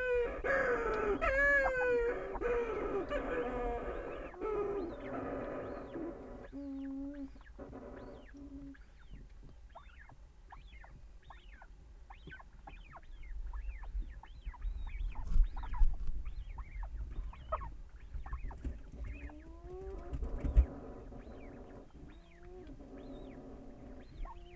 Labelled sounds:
Balearic Shearwater (Puffinus mauretanicus)